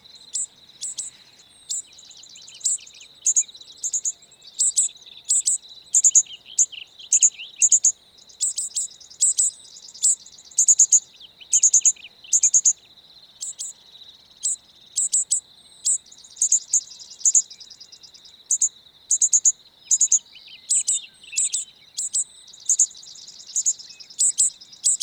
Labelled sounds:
Worthen's Sparrow (Spizella wortheni)
- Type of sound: dawn song